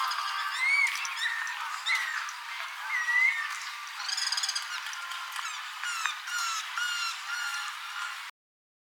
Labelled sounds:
Guira Cuckoo (Guira guira)
- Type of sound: call
- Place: Federación, Federación, Entre Ríos, Argentina
- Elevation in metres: 40
- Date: 2023-07-18 15:00